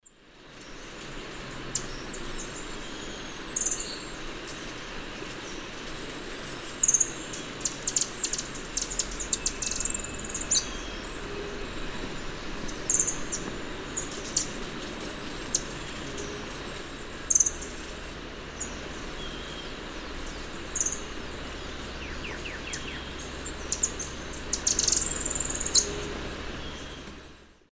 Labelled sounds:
Ashy-throated Bush Tanager (Chlorospingus canigularis)
- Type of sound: call, song
- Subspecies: signatus
- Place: Napo: km 11.6 Narupa-Loreto road, Ecuador
- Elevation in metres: 1275